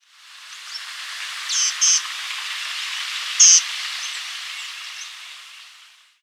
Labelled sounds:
Rufescent Prinia (Prinia rufescens)
- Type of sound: call
- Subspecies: beavani
- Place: Pha Chong Sai, Muang Yai, Wiang Kaen District, Chiang Rai, Thailand
- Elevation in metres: 535
- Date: 2023-01-21 14:04